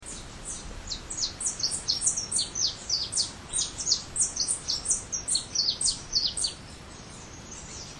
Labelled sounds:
Saffron Finch (Sicalis flaveola)
- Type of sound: song
- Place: Banhado do Maçarico, Rio Grande, Rio Grande do Sul, Brazil
- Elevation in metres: 12
- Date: 2011-12-17 12:00
- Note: In tiny sandy forest patch bordering wetland